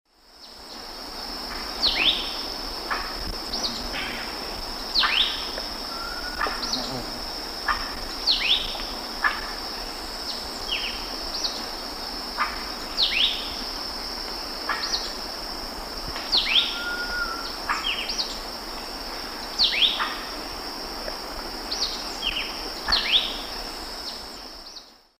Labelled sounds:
White-lored Euphonia (Euphonia chrysopasta)
- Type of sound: call
- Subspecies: chrysopasta
- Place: Sucumbíos: 'La Selva Jungle Lodge', n bank Río Napo, Ecuador
- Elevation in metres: 220